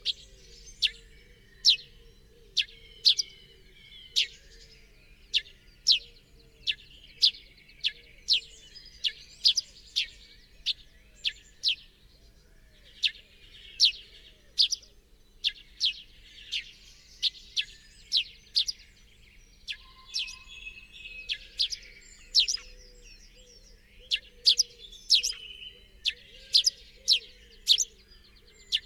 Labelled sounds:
Eurasian Tree Sparrow (Passer montanus)
- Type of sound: song
- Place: Ryedale District (near Helperthorpe), North Yorkshire, England, United Kingdom
- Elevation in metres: 80
- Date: 2014-04-16 05:28